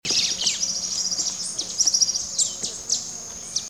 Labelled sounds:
Green-breasted Mango (Anthracothorax prevostii)
- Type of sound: call
- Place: La Ensenada, Costa Rica
- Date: 1993-12-04
- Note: Score for series of notes at 0.6 to 1.3 and 1.8 to 2.2 seconds. Not 100% certain this is Green-breasted Mango but highly likely